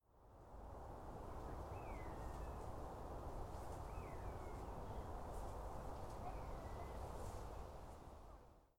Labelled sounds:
Eurasian Jay (Garrulus glandarius)
- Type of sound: call
- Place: Vuosaari, Helsinki, Uusimaa, Finland
- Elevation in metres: 40
- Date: 2019-09-20 8:45